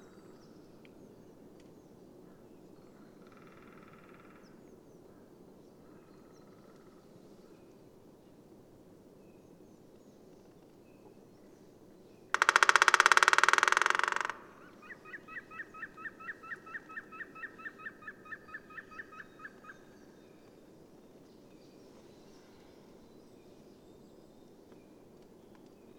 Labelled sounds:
White-backed Woodpecker (Dendrocopos leucotos)
- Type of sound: drumming